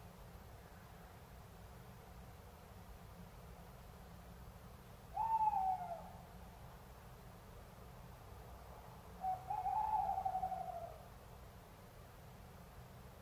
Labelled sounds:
Tawny Owl (Strix aluco)
- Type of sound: song